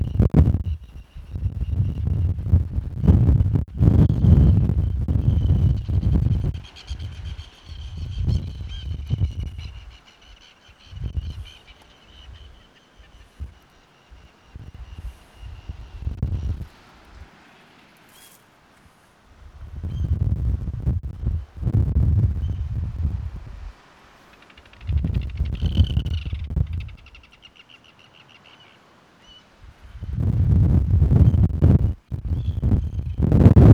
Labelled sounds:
Red-billed Tropicbird (Phaethon aethereus)
- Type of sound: call
- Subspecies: mesonauta
- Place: Saba, Netherlands
- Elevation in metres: 160
- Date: 2013-02-14 14:35
- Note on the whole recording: Four to 6 indiv's were milling overhead by this time. Extremely bad wind noise, especially at 033 to 034 and 047. Shortly afterward from the base of hill, 9 birds were visible overhead at once at 1300, then 28 at 1545, with a total count here , per Adrian Delnevo, of 42 birds!